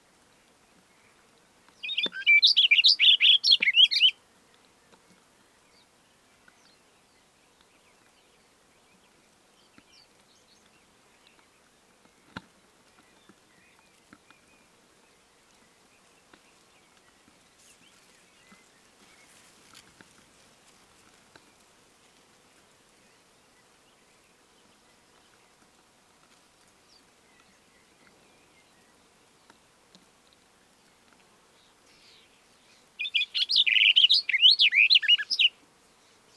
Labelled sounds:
Barred Warbler (Curruca nisoria)
- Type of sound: song
- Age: adult
- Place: Gmina Góra (near Radosław), Góra County, Lower Silesian Voivodeship, Poland
- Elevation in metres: 80
- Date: 2023-06-14 18:05
- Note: Willow shrubs line along a field road in a meadow complex. Bird singing from a willow shrub. No edit